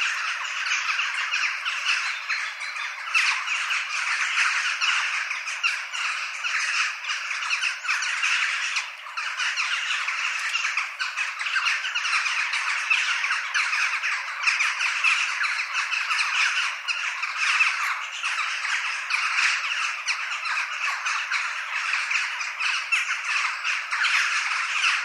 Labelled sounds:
Western Jackdaw (Coloeus monedula)
- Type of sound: call